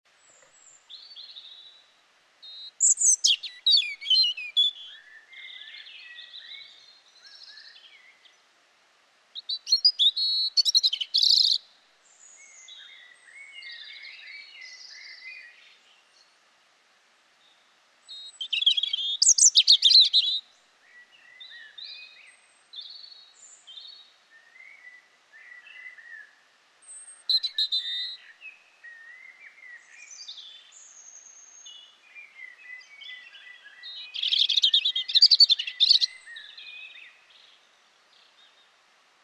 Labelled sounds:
European Robin (Erithacus rubecula)
- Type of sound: song
- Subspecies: melophilus
- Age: adult
- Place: Great Britain (near Pendleton), Lancashire, England, United Kingdom
- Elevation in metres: 120
- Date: 2020-04-11 05:30